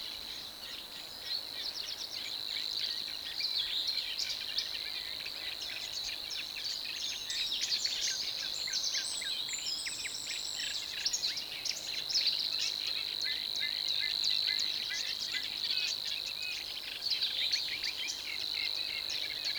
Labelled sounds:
Savi's Warbler (Locustella luscinioides)
- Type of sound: song